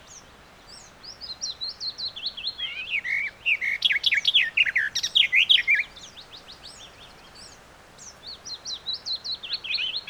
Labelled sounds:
Garden Warbler (Sylvia borin)